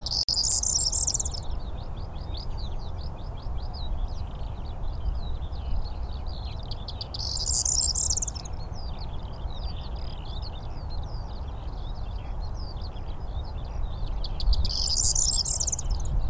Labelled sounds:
Corn Bunting (Emberiza calandra)
- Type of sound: song
- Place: Dahme-Spreewald (near Heidesee), Brandenburg, Germany
- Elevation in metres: 40
- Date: 2014-04-09 07:15